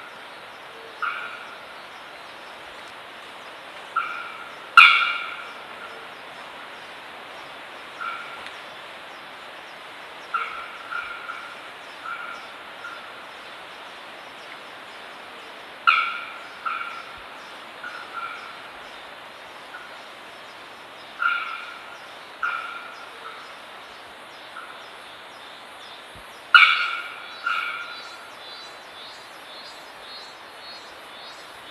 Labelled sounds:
Bearded Bellbird (Procnias averano)